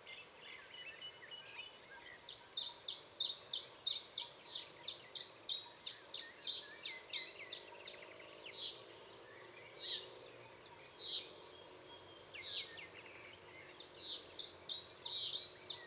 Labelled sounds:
Common Chiffchaff (Phylloscopus collybita)
- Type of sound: song